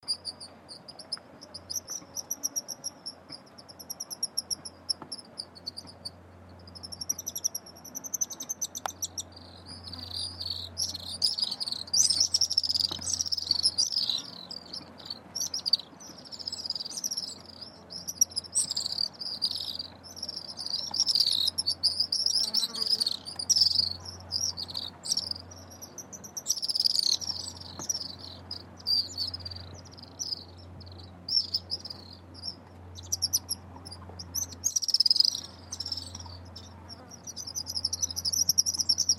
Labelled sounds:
Little Swift (Apus affinis)
- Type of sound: flight call
- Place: Aberdeen Plain, Western District, Eastern Cape, South Africa
- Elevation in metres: 900
- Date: 2018-10-18 10:30
- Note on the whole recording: Birds seen flying around an outbuilding where they were nesting in the morning in spring in the Karoo